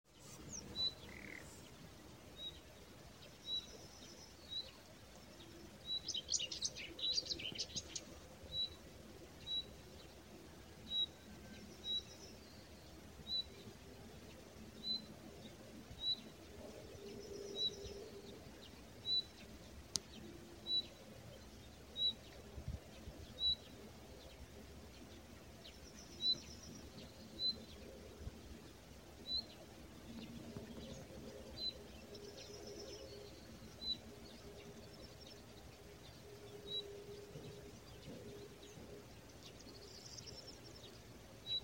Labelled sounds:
Common Nightingale (Luscinia megarhynchos)
- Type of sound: call
- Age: adult
- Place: Kupina, Općina Oprisavci, Brodsko-posavska županija, Croatia
- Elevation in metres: 80
- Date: 2020-04-16 07:30
- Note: "heet" call